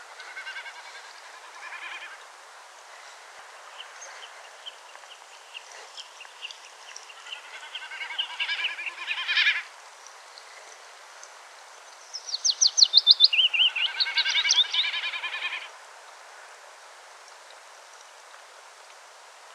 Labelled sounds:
Common Snipe (Gallinago gallinago)